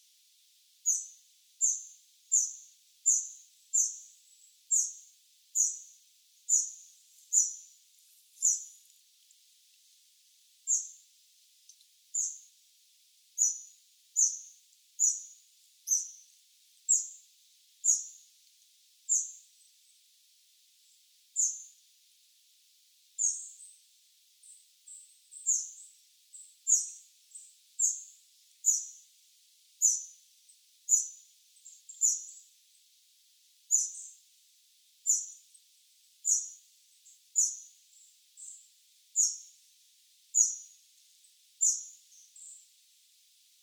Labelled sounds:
Eurasian Wren (Troglodytes troglodytes)
- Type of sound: begging call